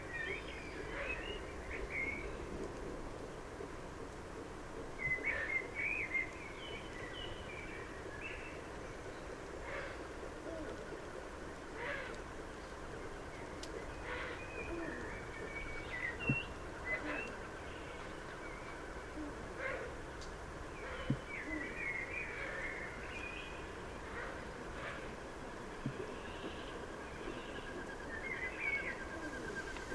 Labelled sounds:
Eurasian Eagle-Owl (Bubo bubo)
- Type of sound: song, mating
- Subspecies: bubo
- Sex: female, male
- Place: Västervik, Kalmar län, Sweden
- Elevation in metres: 30
- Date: 2017-03-20 19:00